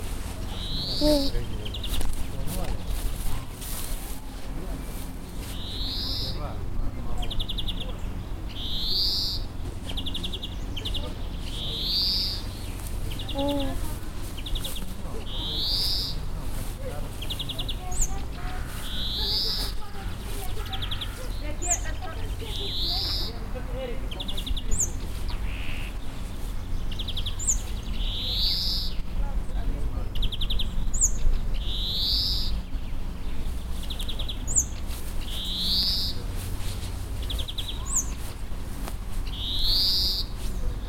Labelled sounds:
European Greenfinch (Chloris chloris)
- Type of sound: call, song
- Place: Verkių seniūnija (near Vilnius), Vilniaus miesto savivaldybė, Vilnius County, Lithuania
- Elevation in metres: 110
- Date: 2014-06-14 17:46